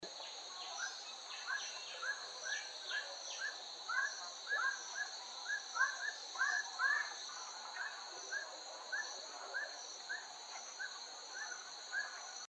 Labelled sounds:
Xavier's Greenbul (Phyllastrephus xavieri)
- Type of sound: call
- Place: Kirimia, Semuliki National Park, Bundibugyo, Western Region, Uganda
- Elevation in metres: 700
- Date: 2015-03-07 08:37
- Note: Presumably two individuals calling among a mixed-species flock foraging near and on the ground. Habitat: primary evergreen forest